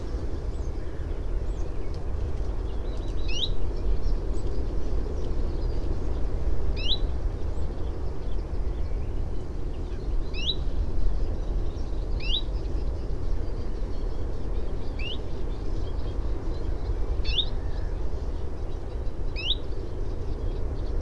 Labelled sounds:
Willow Warbler (Phylloscopus trochilus)
- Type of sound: call
- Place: Tacumshin Lake (East End), County Wexford, Ireland
- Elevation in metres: 0
- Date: 2023-04-29 20:30